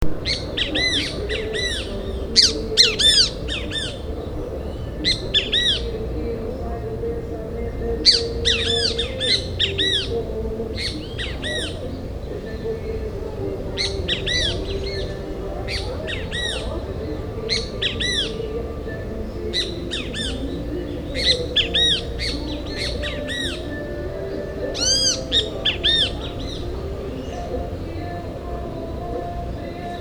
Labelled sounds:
Great Kiskadee (Pitangus sulphuratus)
- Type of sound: song
- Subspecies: sulphuratus
- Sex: male
- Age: adult
- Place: Leticia, Leticia, Amazonas, Colombia
- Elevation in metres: 90
- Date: 2021-09-19 15:00
- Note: El ave fue vista perchada en un Renaquillo con frutos maduros, en el área verde de la estación experimental de primates de Leticia - FIDIC, en la zona urbana de la ciudad de Leticia, Amazonas